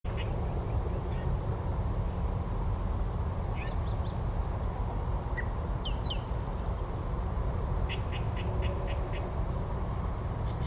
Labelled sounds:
Yellow-breasted Chat (Icteria virens)
- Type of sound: song
- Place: Albuquerque, Bernalillo County, New Mexico, United States
- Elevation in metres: 1500
- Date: 2014-05-18 07:30
- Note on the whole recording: Four or more chats counter-singing, though the songs seem more communal than competitive. In my experience, when many Chats sing in close proximity, they generally truncate and soften their songs, alternating shorter more subdued notes. Only one of the singing Chats was visible (perched in the dead branches at the crown of an otherwise lush Russian Olive)...interestingly, this chat made the one well-projected, lengthy, repeated song--it seemed to serve as something like a refrain that held together the short, soft utterances of the others